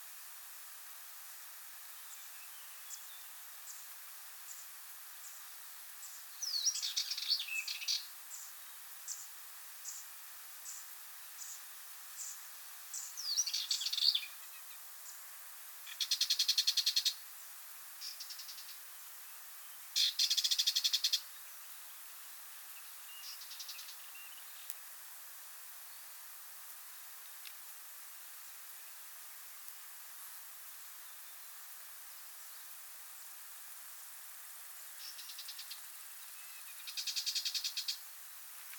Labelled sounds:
Sardinian Warbler (Curruca melanocephala)